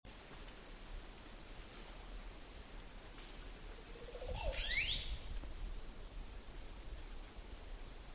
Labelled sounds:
Baudo Oropendola (Psarocolius cassini)
- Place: El Valle, Bahia Solano.Choco. Trail NP Utria, Colombia
- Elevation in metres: 30
- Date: 2009-02-20 11:35